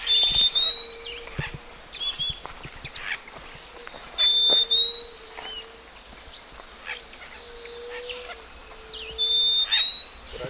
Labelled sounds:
Purple-throated Euphonia (Euphonia chlorotica)
- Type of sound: song
- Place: Quebrada Upaquihua (Tarapoto) San Martin, Peru
- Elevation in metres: 420
- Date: 2014-05-20 13:00